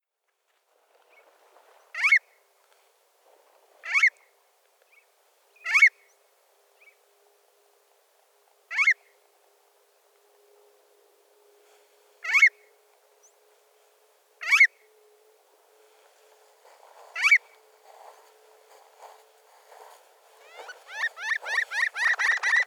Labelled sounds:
Andean Flicker (Colaptes rupicola)
- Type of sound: Collective calls, begging call, call
- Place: Parinacota, XV Region, Chile
- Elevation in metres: 4400
- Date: 2019-08-03 10:00